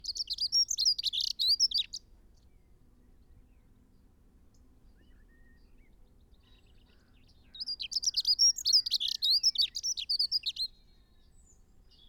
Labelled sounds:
Dunnock (Prunella modularis)
- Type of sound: song
- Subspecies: occidentalis
- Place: Ryedale District (near West Lutton), North Yorkshire, England, United Kingdom
- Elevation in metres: 90
- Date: 2018-03-25 07:27